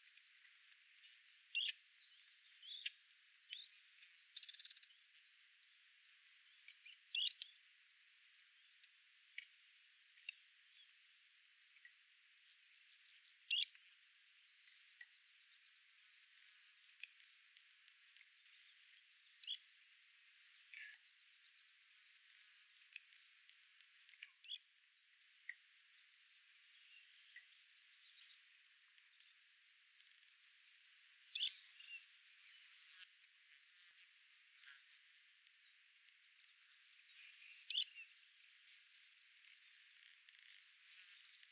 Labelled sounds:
Water Pipit (Anthus spinoletta)
- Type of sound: call